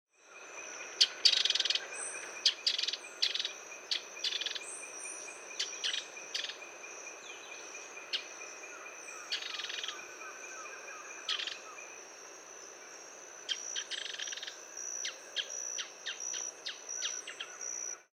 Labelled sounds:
Coraya Wren (Pheugopedius coraya)
- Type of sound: call
- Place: Mozeskreek area, W Suriname, Suriname
- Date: 2014-03-12 06:30